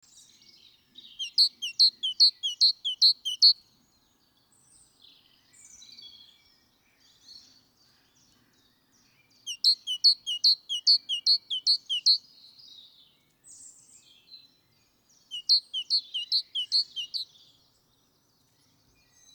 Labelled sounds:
Great Tit (Parus major)
- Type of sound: song
- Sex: male
- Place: Forêt Domaniale d'Ermenonville (near Fontaine-Chaalis), Oise, Picardy, France
- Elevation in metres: 80
- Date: 1993-04-11 09:00